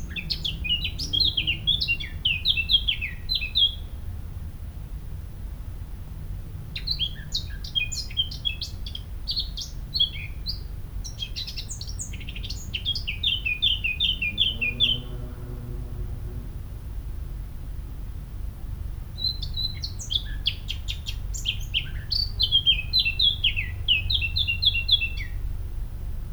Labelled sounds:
Eurasian Blackcap (Sylvia atricapilla)
- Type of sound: song